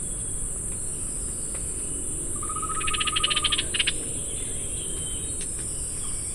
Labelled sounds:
Grey-cheeked Tit-Babbler (Mixornis flavicollis)
- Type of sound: song
- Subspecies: flavicollis
- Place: Gede Pangrango National Park, West Java Province, Java, Indonesia
- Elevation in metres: 1700
- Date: 2019-07-05 06:00